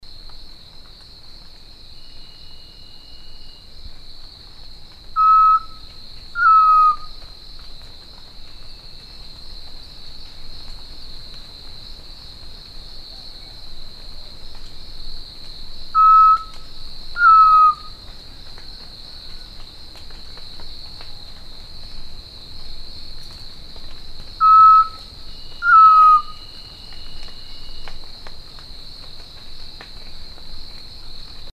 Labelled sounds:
Mindanao Scops Owl (Otus mirus)
- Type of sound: song
- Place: New Bataan, Compostela Valley, Davao Region, Philippines
- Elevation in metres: 1100
- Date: 2020-02-15 05:03